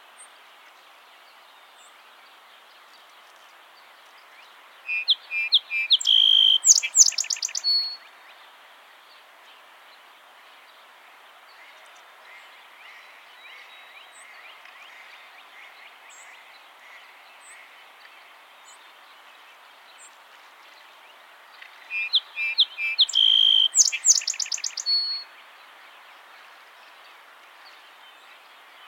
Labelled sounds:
Song Sparrow (Melospiza melodia)
- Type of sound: song